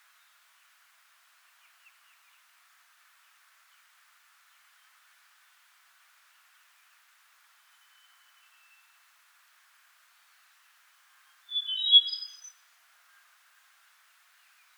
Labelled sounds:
White-tailed Robin (Myiomela leucura)
- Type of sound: song